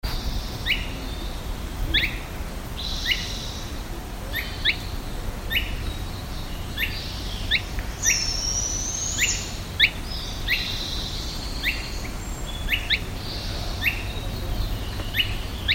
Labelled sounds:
Swainson's Thrush (Catharus ustulatus)
- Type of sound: call
- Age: adult
- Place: Yost Park (near Edmonds), Snohomish County, Washington, United States
- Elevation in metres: 110
- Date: 2021-06-20 09:33
- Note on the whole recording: Recorded with Voice Record Pro on iPhone7, normalized to -3dB and converted to mp3. Beginning and end trimmed to remove noises by the recordist but otherwise no modifications. Two birds, likely a mated pair, are calling. One is sitting about 10 feet away on the railing of a small bridge over the creek that runs at the bottom of a mixed forested ravine, and had a bill full of food. The other was calling from the center of a large bush about 20 feet away